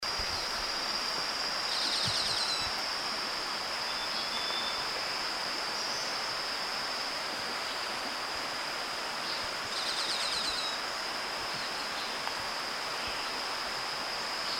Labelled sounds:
Boat-billed Flycatcher (Megarynchus pitangua)
- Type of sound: daytime call
- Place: El Caucho, Tumbes reserved zone, Peru
- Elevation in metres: 400
- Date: 2009-06-09 06:45
- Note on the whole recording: Natural calls from unseen bird about 15m up in canopy of streamside vegetation